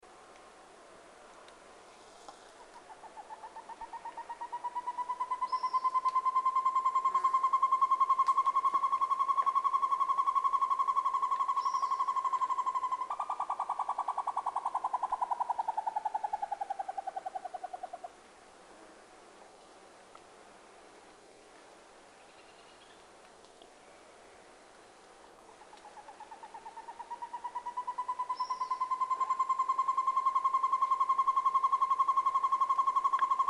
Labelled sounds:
Short-tailed Antthrush (Chamaeza campanisona)
- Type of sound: song
- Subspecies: campanisona
- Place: serr, Brazil
- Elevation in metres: 800
- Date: 2011-07-08 12:12